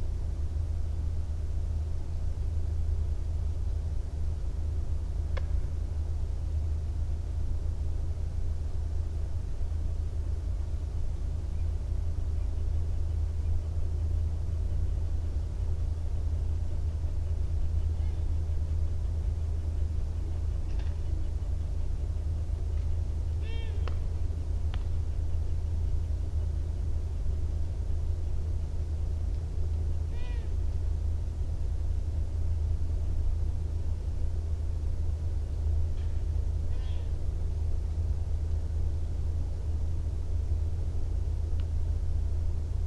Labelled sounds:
Long-eared Owl (Asio otus)
- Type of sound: song